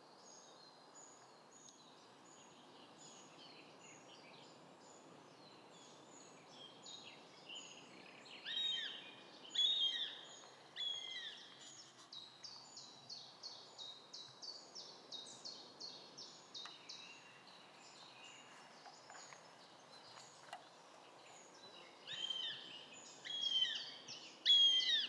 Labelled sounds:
Northern Goshawk (Accipiter gentilis)
- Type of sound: begging call